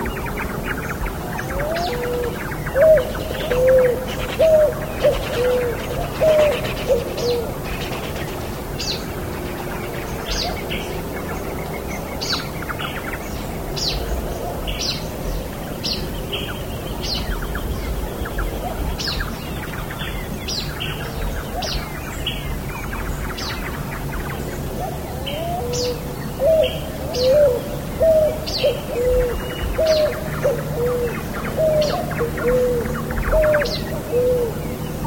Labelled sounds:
Pale-vented Pigeon (Patagioenas cayennensis)
- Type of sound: Song
- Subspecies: cayennensis
- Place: Botanical garden of Santa Cruz, Santa Cruz, Bolivia
- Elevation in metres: 350
- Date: 1995-05-21 8:00
- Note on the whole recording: Certainty: 99%. Not seen Also heard are two big woodpeckers flying over